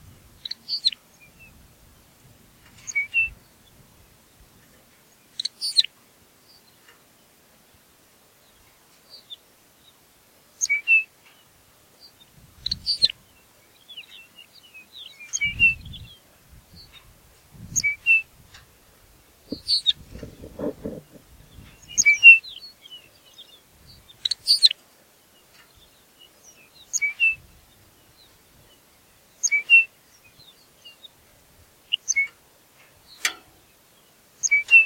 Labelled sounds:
Lapland Longspur (Calcarius lapponicus)
- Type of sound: call